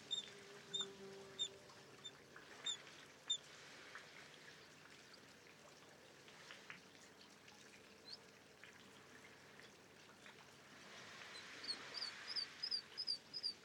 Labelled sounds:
Black Guillemot (Cepphus grylle)